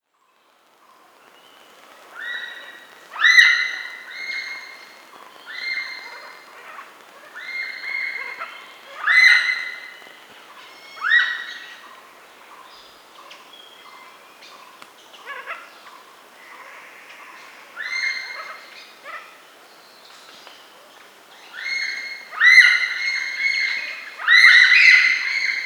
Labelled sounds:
Tickell's Brown Hornbill (Anorrhinus tickelli)
- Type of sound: call
- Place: Thi Nuey Station, Thung Yai Naresuan Wildlife Sanctuary, Thailand
- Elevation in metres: 900
- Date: 2017-01-03 09:50
- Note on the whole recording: Same birds as XC348917. Group of 4-5 individuals from a flock of 25-30 birds seen previous day